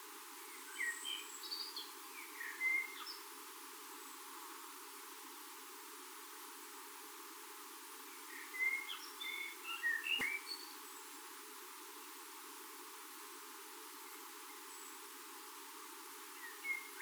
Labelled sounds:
Common Blackbird (Turdus merula)
- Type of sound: song